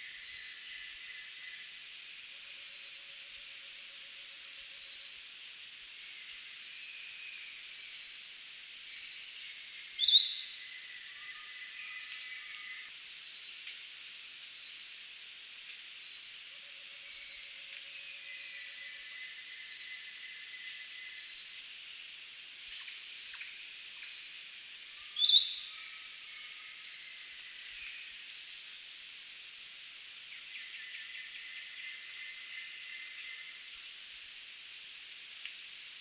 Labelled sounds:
Forest Elaenia (Myiopagis gaimardii)
- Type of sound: call